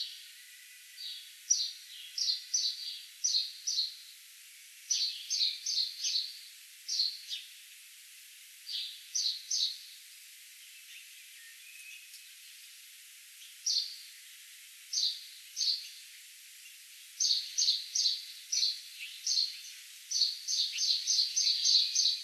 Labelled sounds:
House Sparrow (Passer domesticus)
- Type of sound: song